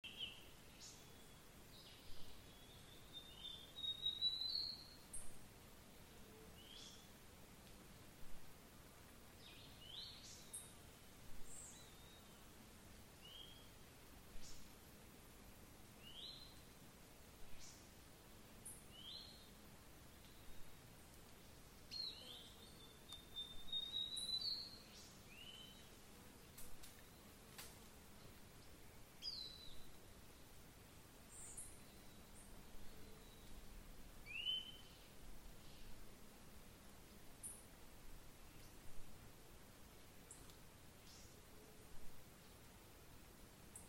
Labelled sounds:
Grey-and-gold Warbler (Myiothlypis fraseri)
- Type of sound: song
- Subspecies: fraseri
- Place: Loja, Ecuador
- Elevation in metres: 480
- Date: 2014-04-15 08:30